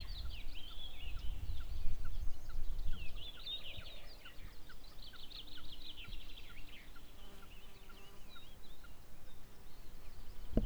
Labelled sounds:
Common Snipe (Gallinago gallinago)
- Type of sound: song
- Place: Caldeira Seca, Lajes das Flores, Azores, Portugal
- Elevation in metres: 600
- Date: 2023-05-22 10:36